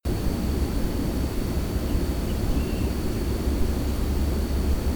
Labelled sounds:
Water Rail (Rallus aquaticus)
- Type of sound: flight call, nocturnal flight call
- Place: Tarnos, Landes, Nouvelle-Aquitaine, France
- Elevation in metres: 40
- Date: 2018-09-07 01:30
- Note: Permanent night recording. Peri-urban context to 5km from the Atlantic coastal, close to the Pyrenees mountains (good place for migration). filter : Amplify